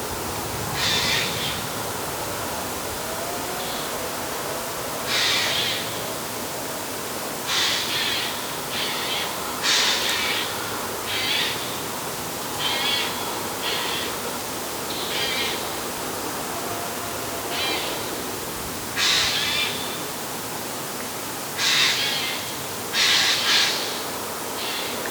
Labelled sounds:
Eurasian Jay (Garrulus glandarius)
- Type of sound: call
- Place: Conceição de Tavira, Tavira, Faro, Portugal
- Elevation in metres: 90
- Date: 2018-10-06 17:30